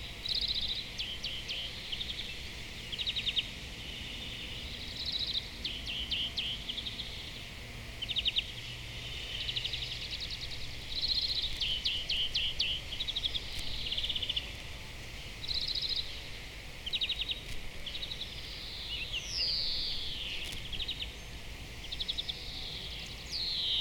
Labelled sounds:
European Greenfinch (Chloris chloris)
- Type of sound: song